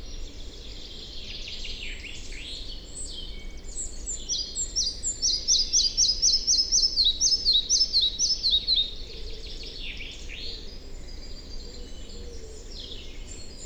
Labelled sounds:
Red-breasted Flycatcher (Ficedula parva)
- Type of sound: song